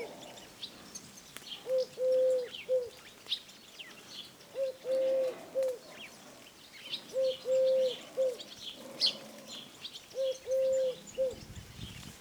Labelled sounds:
Eurasian Collared Dove (Streptopelia decaocto)